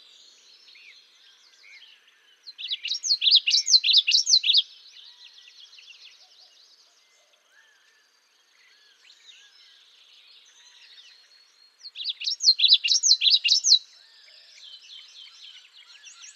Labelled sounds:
Common Yellowthroat (Geothlypis trichas)
- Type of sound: song